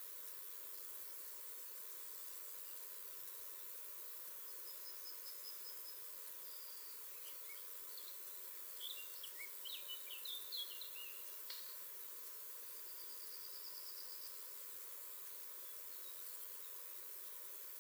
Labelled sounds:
Eurasian Blackcap (Sylvia atricapilla)
- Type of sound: song